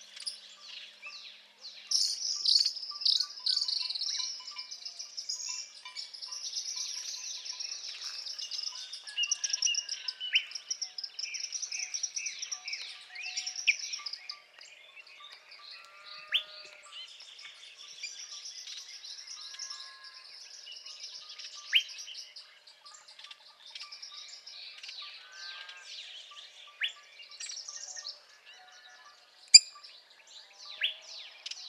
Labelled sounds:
Tropical Kingbird (Tyrannus melancholicus)
- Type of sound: call